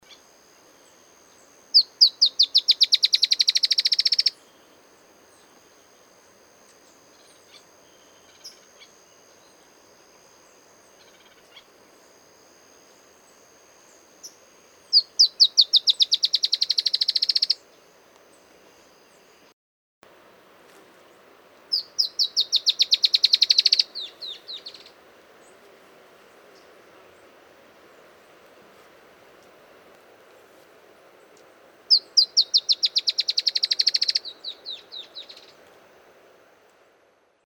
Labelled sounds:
Dusky-tailed Antbird (Drymophila malura)
- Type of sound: female song, song
- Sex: male
- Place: Intervales State Park. Residential area, Brazil
- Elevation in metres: 830
- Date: 2004-04-05 11:58
- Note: Low scrub. Two natural songs by a male followed by two songs in duet with the female, after playback, with the male singing first